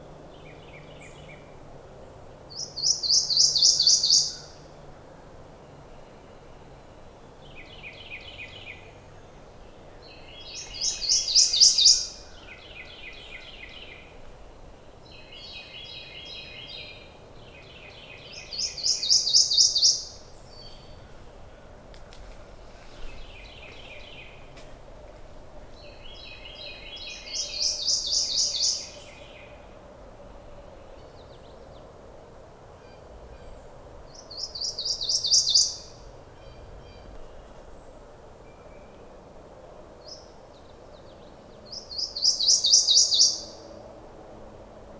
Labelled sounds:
Prothonotary Warbler (Protonotaria citrea)
- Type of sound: song